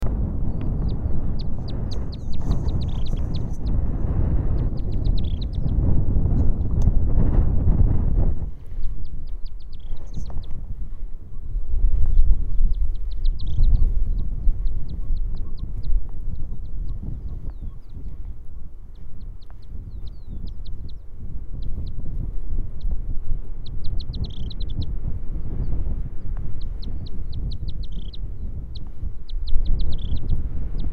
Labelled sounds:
Buff-winged Cinclodes (Cinclodes fuscus)
- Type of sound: song
- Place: Reserva 25 de Mayo (El Calafate), Santa Cruz, Argentina
- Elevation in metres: 800
- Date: 2016-12-13 00:00
- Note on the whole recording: López-Lanús (2019) Buff-winged Cinclodes. BLL494/03 (CPT)